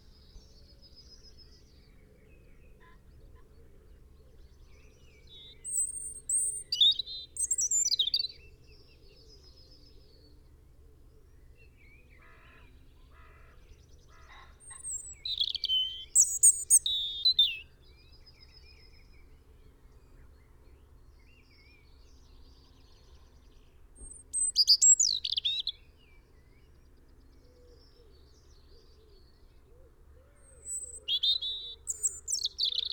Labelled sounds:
European Robin (Erithacus rubecula)
- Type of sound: song